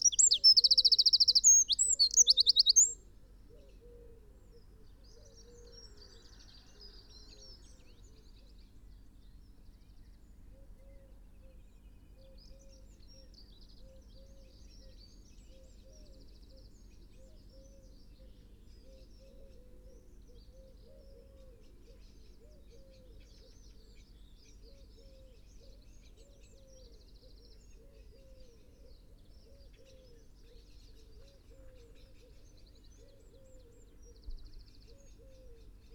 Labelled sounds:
Eurasian Wren (Troglodytes troglodytes)
- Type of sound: song